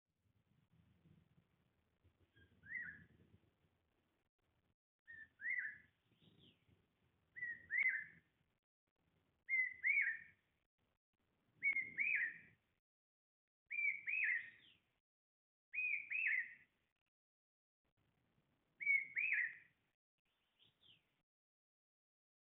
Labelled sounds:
Large Hawk-Cuckoo (Hierococcyx sparverioides)
- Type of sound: song
- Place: Taiwan, Miaoli County, Taiwan Province
- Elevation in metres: 1900
- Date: 2020-05-13 12:00